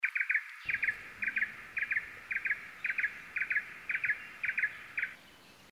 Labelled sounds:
Blue-eared Barbet (Psilopogon duvaucelii)
- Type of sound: song
- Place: Ban Krang, KM 15-18, Kaeng Krachan NP, Phetchaburi, Thailand
- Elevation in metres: 320
- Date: 2012-11-26 16:30